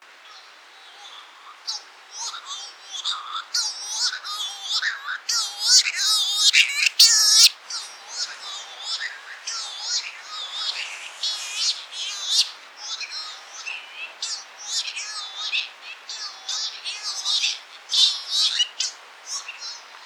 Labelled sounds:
Scopoli's Shearwater (Calonectris diomedea)
- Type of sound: song
- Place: Hyères, Var, Provence-Alpes-Côte d'Azur, France
- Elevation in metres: 0
- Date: 2017-06-18 23:00